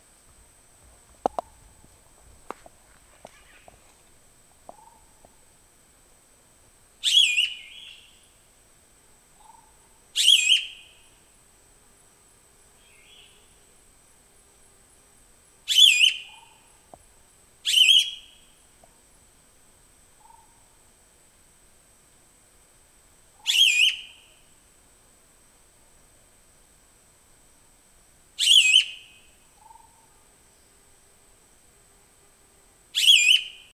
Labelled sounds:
Large Cuckooshrike (Coracina macei)
- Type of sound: call